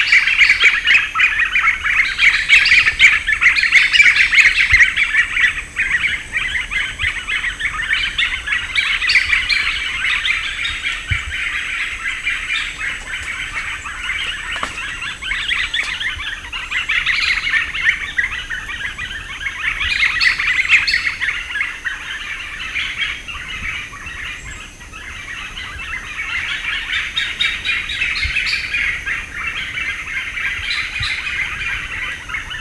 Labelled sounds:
White-fronted Nunbird (Monasa morphoeus)
- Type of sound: song